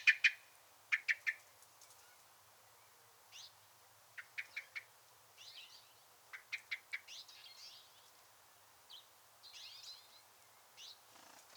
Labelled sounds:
Common Blackbird (Turdus merula)